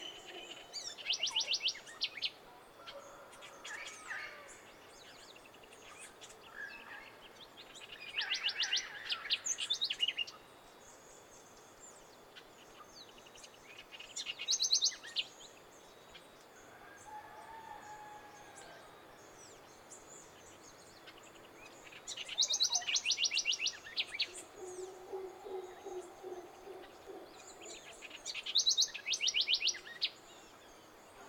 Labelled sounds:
House Wren (Troglodytes aedon)
- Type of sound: song
- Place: Alajuela, Provincia de Alajuela, Costa Rica
- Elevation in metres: 950
- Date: 2018-11-27 12:30